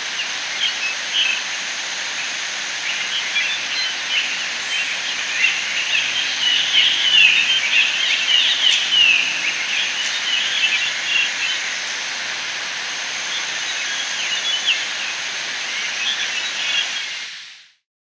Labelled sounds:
Blue-collared Parrot (Geoffroyus simplex)
- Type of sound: call